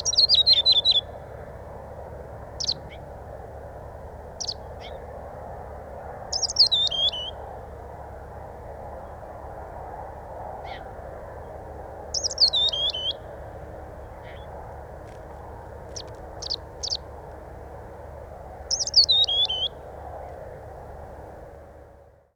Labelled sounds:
Streaked Scrub Warbler (Scotocerca inquieta)
- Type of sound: song